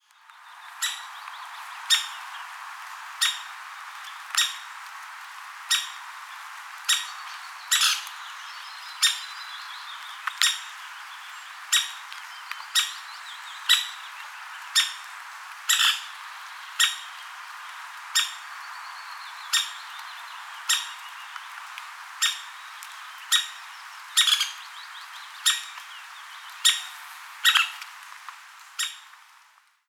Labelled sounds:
White-backed Woodpecker (Dendrocopos leucotos)
- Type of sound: begging call
- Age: juvenile
- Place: Snillfjord, Sor-Trondelag, Norway
- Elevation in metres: 190
- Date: 2014-06-11 11:00
- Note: Nestling begging for food